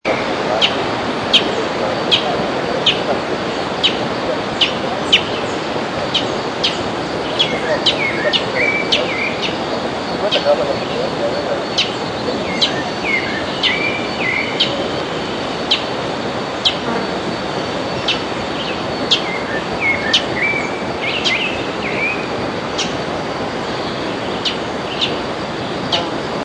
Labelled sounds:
Brazilian Tanager (Ramphocelus bresilia)
- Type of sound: call
- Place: Mata de Aldeia, Camaragibe, Pernambuco, Brazil
- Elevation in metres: 80
- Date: 2005-12-18 09:07
- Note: Edge of forest